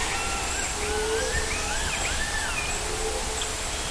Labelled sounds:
Little Green Pigeon (Treron olax)
- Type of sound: song
- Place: Jemaluang, Mersing, Johor, Malaysia
- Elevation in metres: 30
- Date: 2014-07-21 09:00